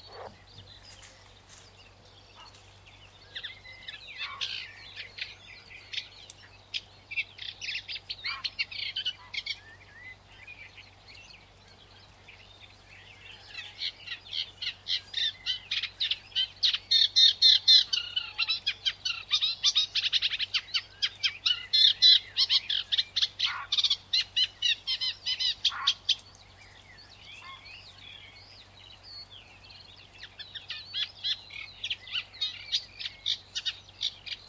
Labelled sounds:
Eurasian Reed Warbler (Acrocephalus scirpaceus)
- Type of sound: song